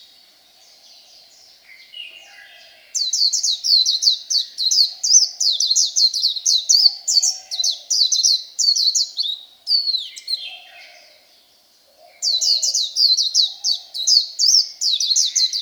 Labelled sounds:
Swinhoe's White-eye (Zosterops simplex)